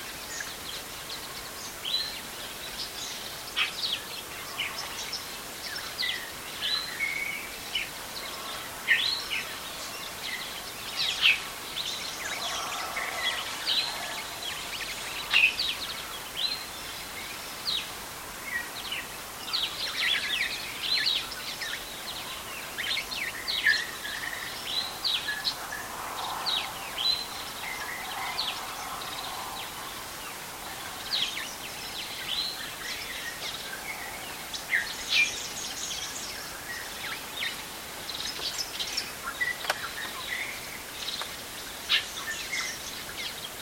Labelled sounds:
Lesser Swamp Warbler (Acrocephalus gracilirostris)
- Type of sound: song